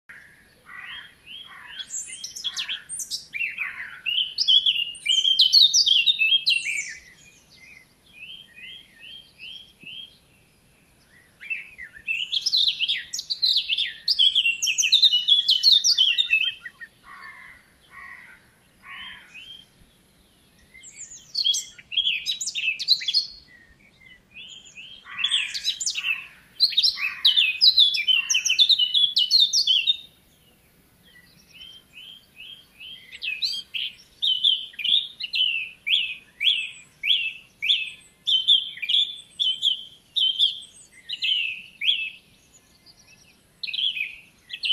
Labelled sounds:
Eurasian Blackcap (Sylvia atricapilla)
- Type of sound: song
- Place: Brandenburg (near Storkow (Mark)), Brandenburg, Germany
- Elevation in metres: 40
- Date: 2017-04-08 07:01